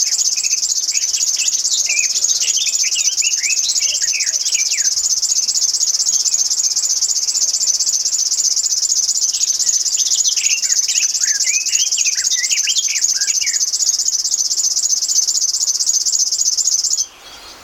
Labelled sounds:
River Warbler (Locustella fluviatilis)
- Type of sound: song